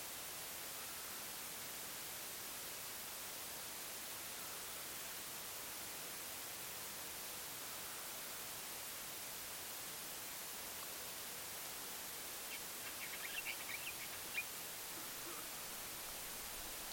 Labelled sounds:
White-crowned Wheatear (Oenanthe leucopyga)
- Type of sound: song